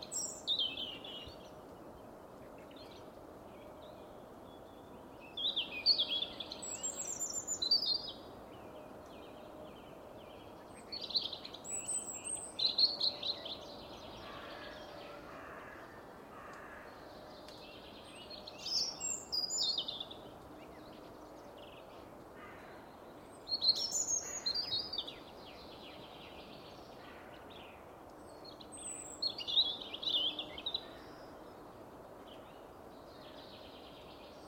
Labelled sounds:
European Robin (Erithacus rubecula)
- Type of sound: song